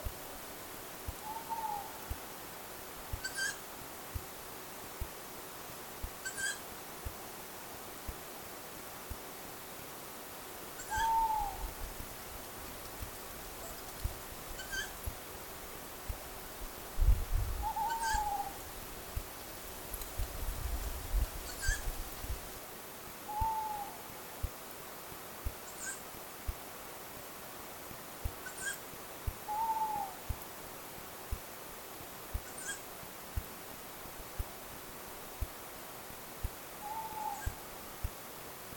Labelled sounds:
Tawny Owl (Strix aluco)
- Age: adult, juvenile
- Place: Viana (near A Gudiña), Ourense, Galicia, Spain
- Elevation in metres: 650
- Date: 2020-06-01 03:30